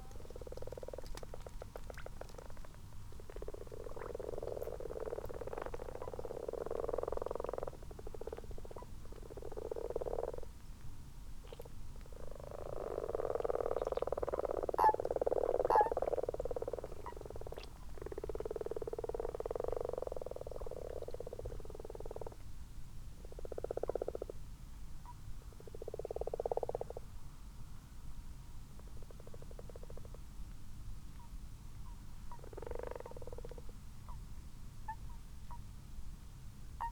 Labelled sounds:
Common Frog (Rana temporaria)
- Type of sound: advertisement call